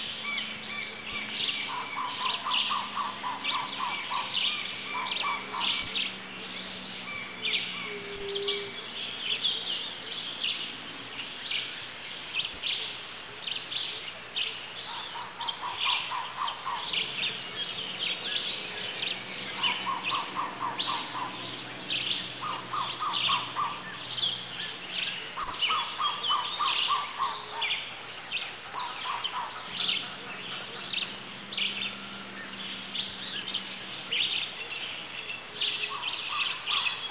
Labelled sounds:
Red-legged Honeycreeper (Cyanerpes cyaneus)
- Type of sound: call
- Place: El Naranjo area, San Luis Potosí, Mexico
- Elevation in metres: 200
- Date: 2000-06-06 06:00
- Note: ID certainty 100%. (Archiv. tape 104 side A track 52 seq. A)